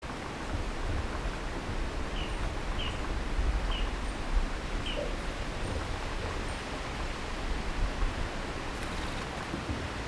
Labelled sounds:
Broad-billed Tody (Todus subulatus)
- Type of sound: song
- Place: Puerto Plata, Dominican Republic
- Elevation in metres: 60
- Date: 2015-01-24 14:00